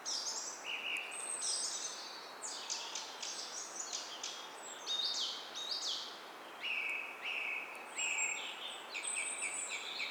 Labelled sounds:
Song Thrush (Turdus philomelos)
- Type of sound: song